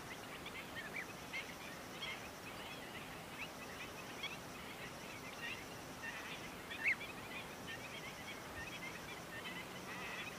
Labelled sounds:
European Bee-eater (Merops apiaster)